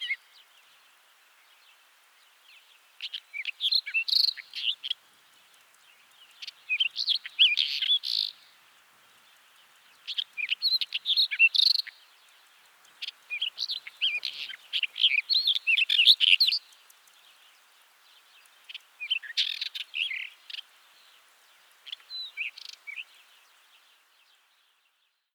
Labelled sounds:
Black Wheatear (Oenanthe leucura)
- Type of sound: song